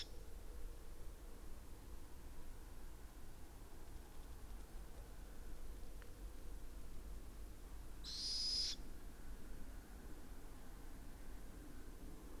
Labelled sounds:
Little Owl (Athene noctua)
- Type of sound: call
- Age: juvenile
- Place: Ryedale District (near Helperthorpe), North Yorkshire, England, United Kingdom
- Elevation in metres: 70
- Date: 2017-07-20 23:42
- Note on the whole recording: Little owl call ... not filtered ... parabolic ... background noise ... two fledglings present